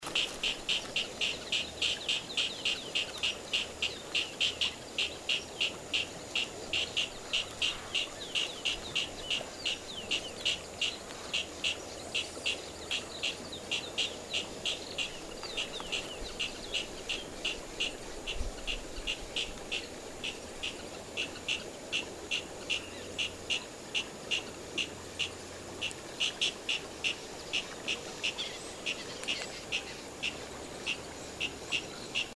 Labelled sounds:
Amazon Kingfisher (Chloroceryle amazona)
- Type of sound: call
- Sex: male
- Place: Finca San Jorge, Morelia/Caquetá, Colombia
- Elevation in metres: 240
- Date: 2021-04-13 11:30
- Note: sobre la rivera del rio Bodoquero